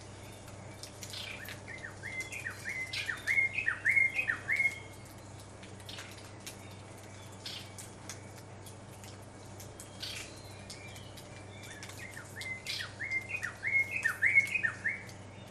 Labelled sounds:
White-browed Robin-Chat (Cossypha heuglini)
- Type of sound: Duet, song
- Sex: female, male
- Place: Bujumbura, Buterere, Bujumbura Mairie, Burundi
- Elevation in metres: 800
- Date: 2013-04-16 05:30
- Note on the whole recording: Same pair as in previous recording. Rain in background